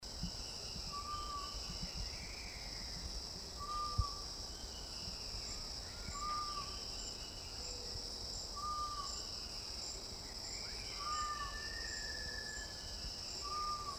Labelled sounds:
Tawny-faced Quail (Rhynchortyx cinctus)
- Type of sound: song
- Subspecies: australis
- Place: 30km SE San Lorenzo, Esmeraldas, Ecuador
- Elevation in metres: 120
- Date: 1997-07-24 06:05